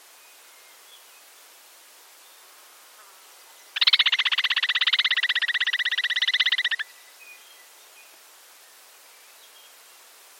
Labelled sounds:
Upland Sandpiper (Bartramia longicauda)